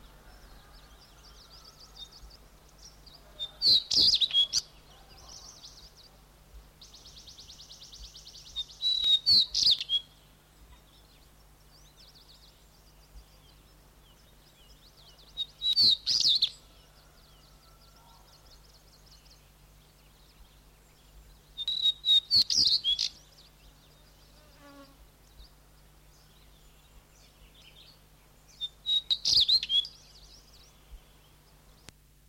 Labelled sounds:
White-bellied Redstart (Luscinia phaenicuroides)
- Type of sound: song
- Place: Jiuzhaigou, China
- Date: 1999-05-25
- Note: Previously published on AVoCet as AV5205. Certainty: 100%. ID determined by: not specifically indicated; recordist normally sees birds recorded and indicates if any question; familiar. GPS: xeno-canto. Habitat: roadside scrub of village. narration sounds very slow